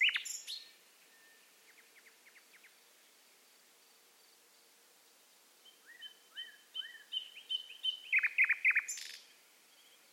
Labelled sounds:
Common Nightingale (Luscinia megarhynchos)
- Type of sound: song